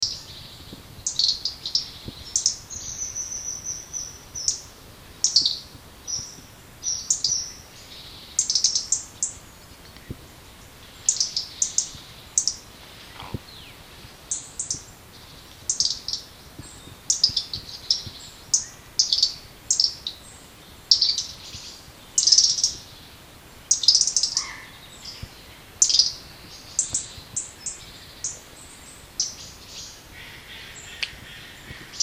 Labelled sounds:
European Robin (Erithacus rubecula)
- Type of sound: call
- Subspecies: rubecula
- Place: Le Teich, Gironde, Aquitaine, France
- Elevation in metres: 0
- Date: 2013-09-19 10:30
- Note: Bird perched high in large oak tree, near a lagoon. Short flights from branch to branch above the track